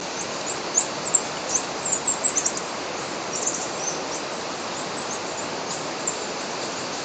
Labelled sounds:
Grey-chinned Hermit (Phaethornis griseogularis)
- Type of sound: song
- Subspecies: griseogularis
- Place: Santa María, Boyacá, Colombia
- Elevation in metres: 800
- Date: 2016-04-21 10:00